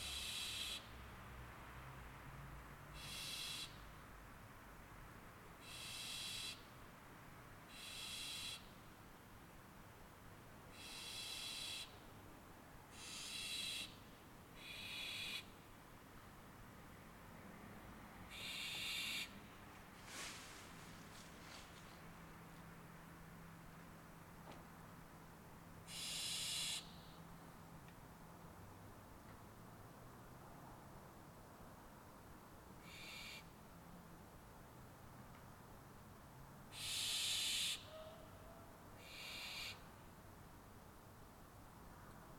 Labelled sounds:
Western Barn Owl (Tyto alba)